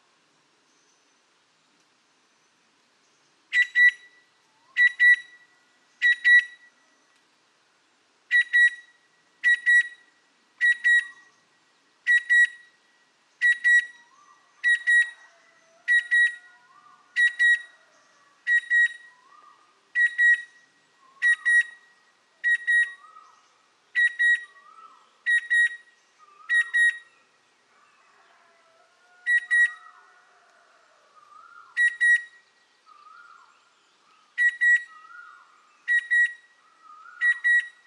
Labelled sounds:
Chestnut-winged Cuckoo (Clamator coromandus)